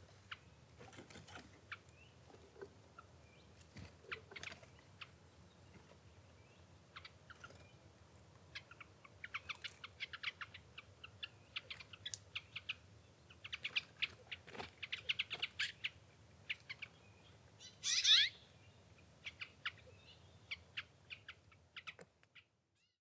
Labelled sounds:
Brambling (Fringilla montifringilla)
- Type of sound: call